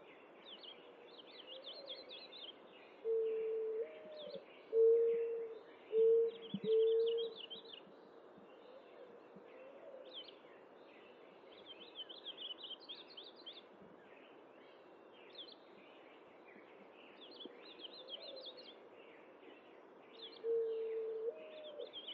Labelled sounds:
Mourning Dove (Zenaida macroura)
- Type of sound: song